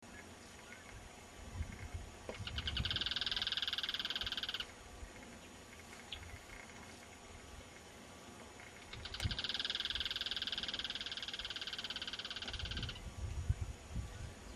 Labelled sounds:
Yellow-chinned Spinetail (Certhiaxis cinnamomeus)
- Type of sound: song
- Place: Represa de India Muerta, Rocha, Uruguay
- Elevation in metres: 00
- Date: 2009-02-24 14:20